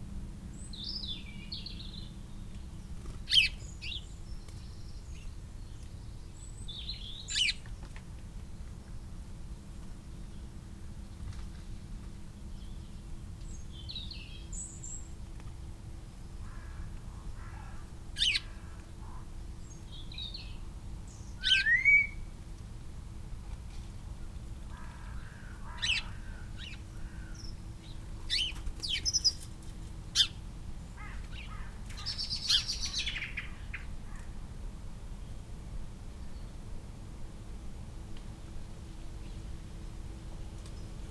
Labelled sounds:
Common Starling (Sturnus vulgaris)